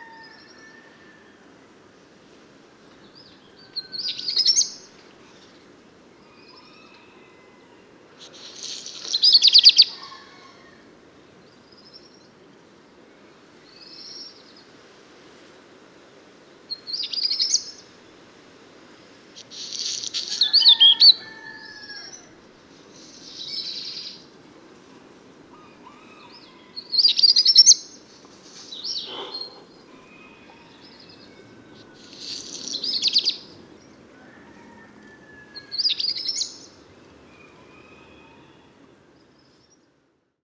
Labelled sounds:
Black Redstart (Phoenicurus ochruros)
- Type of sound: song